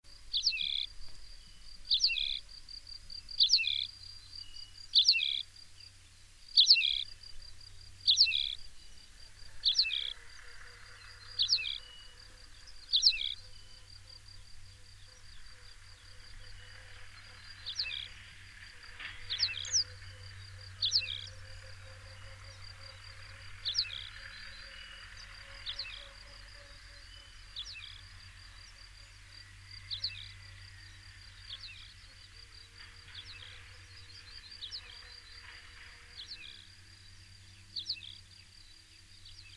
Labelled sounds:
Tawny Pipit (Anthus campestris)
- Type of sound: flight call, song
- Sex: male
- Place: Gmina Wąsewo (near Wąsewo), ostrowski, mazowieckie, Poland
- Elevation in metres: 110
- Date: 2014-06-08 16:00
- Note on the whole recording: From the start of the bird